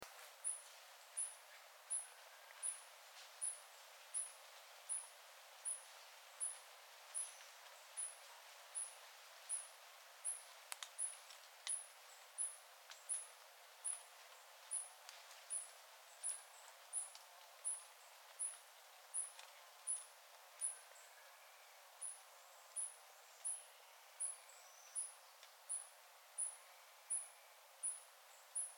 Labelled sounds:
Speckled Hummingbird (Adelomyia melanogenys)
- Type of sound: song
- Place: Rogitama (Reserva Principe de Arcabuco), Colombia
- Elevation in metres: 2500
- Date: 2008-02-21 12:50
- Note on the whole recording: Bird seen singing, like a Phaetornis hermit